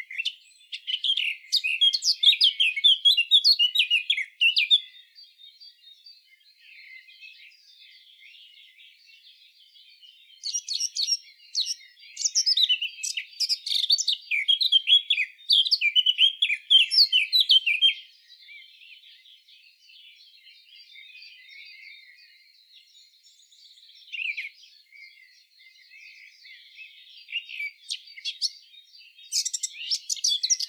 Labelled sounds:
Eurasian Blackcap (Sylvia atricapilla)
- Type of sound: song